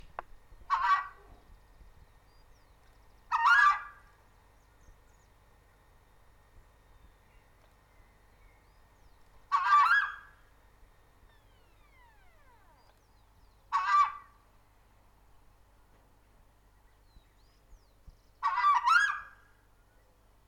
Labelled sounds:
Southern Screamer (Chauna torquata)
- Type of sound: song
- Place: Reserva Natural Rincón de Santa María. Ituzaingó, Corrientes, Argentina
- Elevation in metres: 90
- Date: 2010-10-15 16:00
- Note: Grabación de Chauna torquata en vuelo, en la Reserva Natural Rincón de Santa María